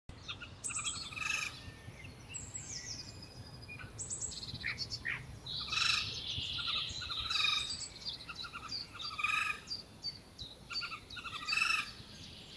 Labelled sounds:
Eurasian Jay (Garrulus glandarius)
- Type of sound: song
- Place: Dahme-Spreewald (near Heidesee), Brandenburg, Germany
- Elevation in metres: 30
- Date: 2015-04-08 08:30